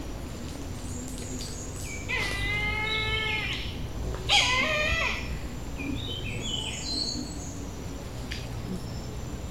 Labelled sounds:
Brahminy Kite (Haliastur indus)
- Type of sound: call
- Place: Ban Bang Pat Mangroves, Sri Phang Nga Province, Thailand
- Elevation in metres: 10
- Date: 2021-03-24 09:30